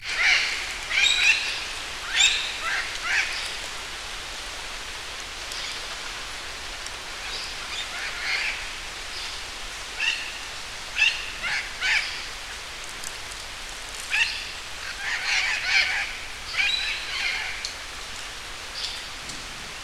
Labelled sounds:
Lilac-crowned Amazon (Amazona finschi)
- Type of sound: call
- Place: Barranca el Choncho, Jalisco, Mexico
- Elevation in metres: 200
- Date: 2002-03-29 10:30
- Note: ID certainty 100%. (Archiv. tape 143 side B track 45 seq. A)